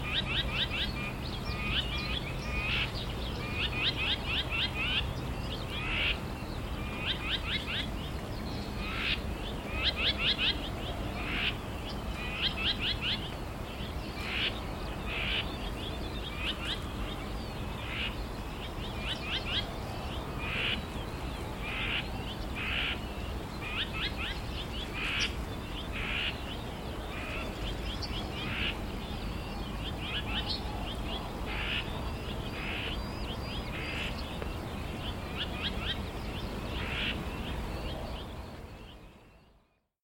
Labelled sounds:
Common Whitethroat (Curruca communis)
- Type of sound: alarm call
- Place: Berlin, Berlin, Germany
- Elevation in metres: 70
- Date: 2014-05-01 00:00